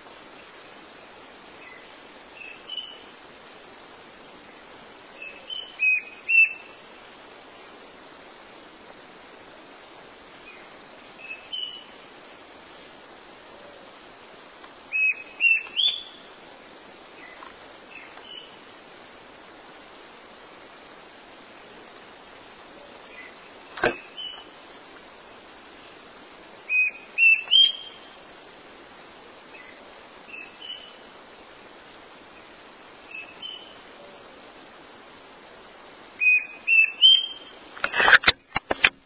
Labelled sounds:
Brown-banded Antpitta (Grallaria milleri)
- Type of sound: song